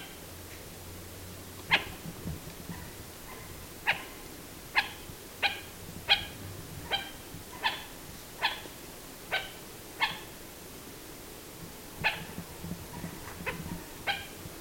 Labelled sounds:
Western Screech Owl (Megascops kennicottii)
- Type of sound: alarm call